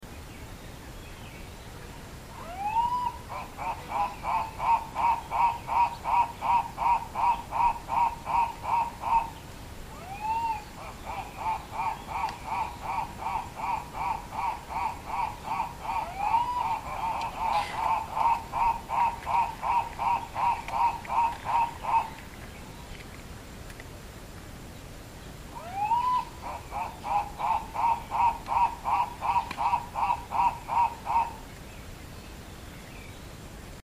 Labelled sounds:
White-crested Turaco (Tauraco leucolophus)
- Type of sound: song
- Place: Kerio Valley, Kenya
- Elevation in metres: 1125
- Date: 2012-03-01 18:00